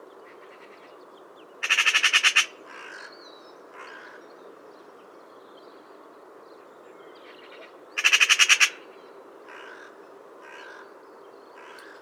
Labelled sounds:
Eurasian Magpie (Pica pica)
- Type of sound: call
- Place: Chelmsford (near South Woodham Ferrers), Essex, England, United Kingdom
- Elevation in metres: 0
- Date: 2024-01-14 09:25